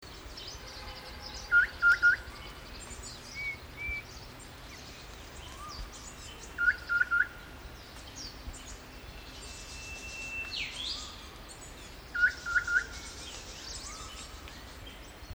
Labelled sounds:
Streak-breasted Scimitar Babbler (Pomatorhinus ruficollis)
- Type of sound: call
- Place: Qingcheng Shan, Sichuan, China
- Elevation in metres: 800
- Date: 2010-05-16 7:00